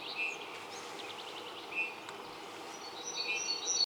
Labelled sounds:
Eurasian Bullfinch (Pyrrhula pyrrhula)
- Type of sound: call, trumpeter call
- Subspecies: pyrrhula
- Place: Lieksa (near Haaravaara), Pielinen Karelia, North Karelia, Finland
- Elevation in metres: 160
- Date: 2022-05-26 04:00